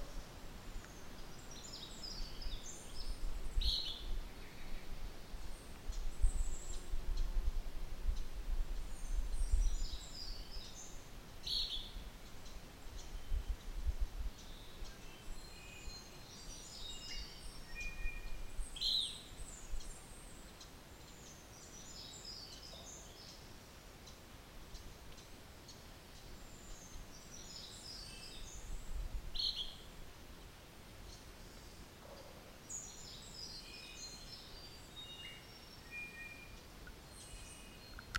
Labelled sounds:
Mountain Elaenia (Elaenia frantzii)